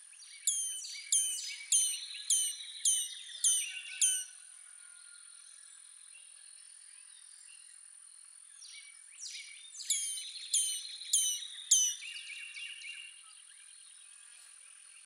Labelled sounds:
Violet-crowned Hummingbird (Leucolia violiceps)
- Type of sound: song